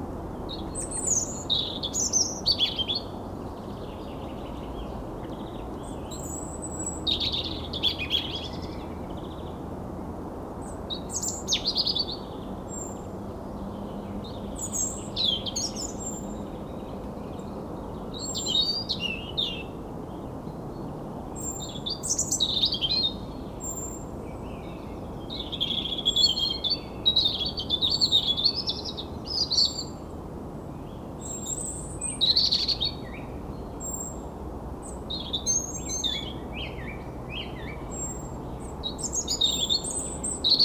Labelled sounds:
European Robin (Erithacus rubecula)
- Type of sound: song